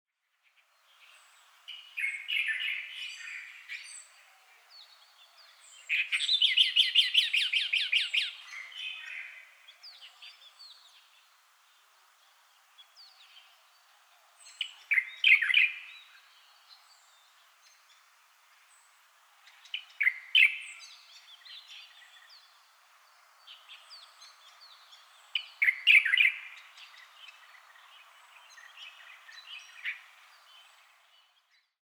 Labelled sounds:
Light-vented Bulbul (Pycnonotus sinensis)
- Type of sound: call, song
- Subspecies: sinensis
- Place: Tianlin Community, Shanghai, China
- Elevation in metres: 10
- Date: 2022-03-30 06:00